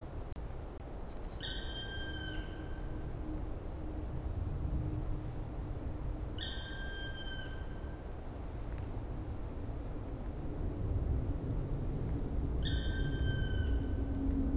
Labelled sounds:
Black Woodpecker (Dryocopus martius)
- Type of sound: call
- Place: Dahme-Spreewald (near Heidesee), Brandenburg, Germany
- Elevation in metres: 40
- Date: 2014-02-22 15:10